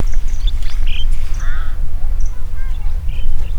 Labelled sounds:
Pied Crow (Corvus albus)
- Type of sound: call
- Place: Antsiranana Urban, Antsiranana Province, Madagascar
- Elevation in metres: 0
- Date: 2021-02-25 11:30